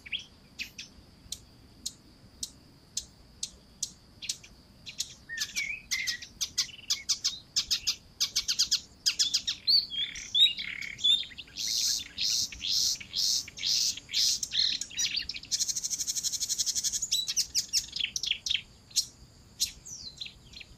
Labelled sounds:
Marsh Warbler (Acrocephalus palustris)
- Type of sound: song